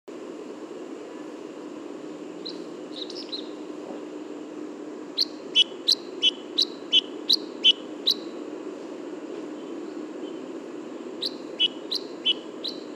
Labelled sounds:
Black Bulbul (Hypsipetes leucocephalus)